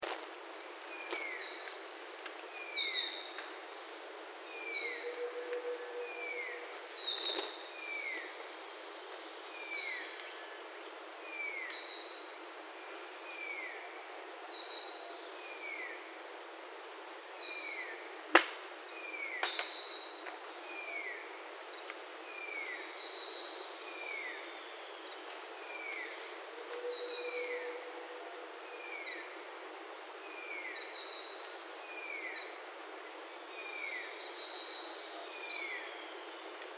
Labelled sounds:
Rio Madeira Stipplethroat (Epinecrophylla amazonica)
- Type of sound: song
- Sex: male
- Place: Machadinho d'Oeste, Rondônia, Brazil
- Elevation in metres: 90
- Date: 2014-02-09 10:00